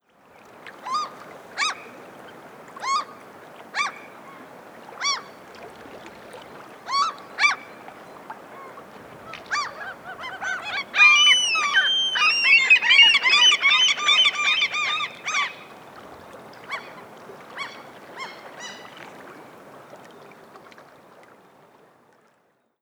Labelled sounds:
Common Gull (Larus canus)
- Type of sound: call, song
- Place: Kallvik, Helsinki, Uusimaa, Finland
- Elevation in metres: 0
- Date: 2023-04-29 06:41